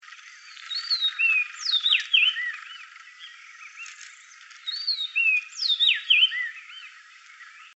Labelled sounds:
Spot-breasted Wren (Pheugopedius maculipectus)
- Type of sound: song
- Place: Santiago, Santiago, Nuevo León, Mexico
- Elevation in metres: 550
- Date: 2018-04-14 07:00